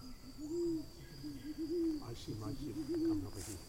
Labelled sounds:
Zoe's Imperial Pigeon (Ducula zoeae)
- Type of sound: song
- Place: Varirata NP picnic site, Kairuku-Hiri, Central Province, Papua New Guinea
- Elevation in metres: 750
- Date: 2014-09-17 09:00
- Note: A bird calling at the top of a tree